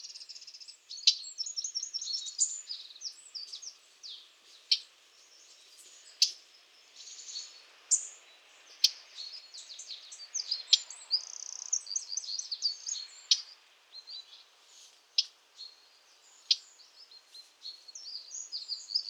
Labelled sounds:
Radde's Warbler (Phylloscopus schwarzi)
- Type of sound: call
- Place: Audinghen, Pas-de-Calais, Hauts-de-France, France
- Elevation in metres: 60
- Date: 2021-10-16 09:00